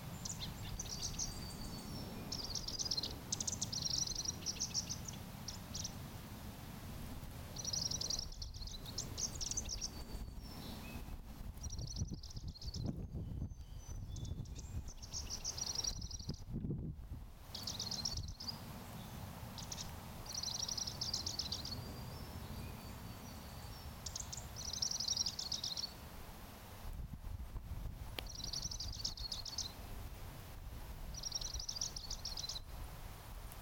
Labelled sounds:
Dark-eyed Junco (Junco hyemalis)
- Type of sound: song